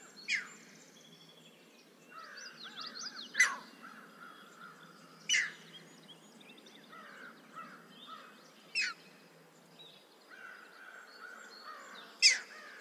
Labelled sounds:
Green Heron (Butorides virescens)
- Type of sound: call